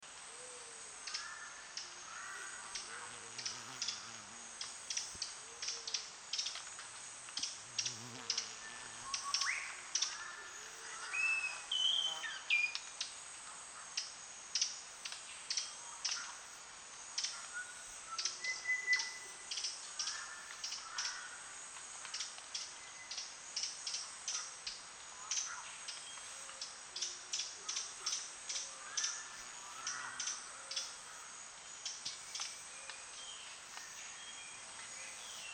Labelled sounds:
Emperor Fairywren (Malurus cyanocephalus)
- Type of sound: call, song
- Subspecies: dohertyi
- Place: Frieda River Plains, East Sepik Province, Papua New Guinea
- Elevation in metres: 50
- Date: 2010-06-08 09:00
- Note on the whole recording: Female-plumaged bird in peat forest understorey